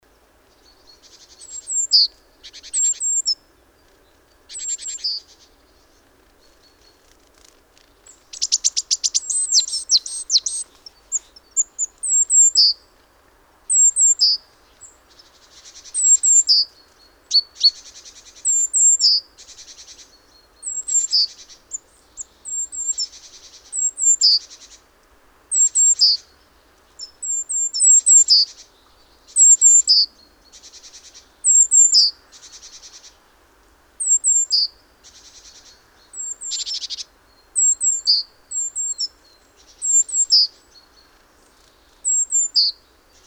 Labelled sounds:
Great Tit (Parus major)
- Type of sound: alarm call
- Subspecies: major
- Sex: female, male
- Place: Warszawa (near Warsaw), Warszawa, Masovian Voivodeship, Poland
- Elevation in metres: 70
- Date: 2013-02-26 14:20
- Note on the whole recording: Hostile confrontation of pair and stranger by potential nesting hole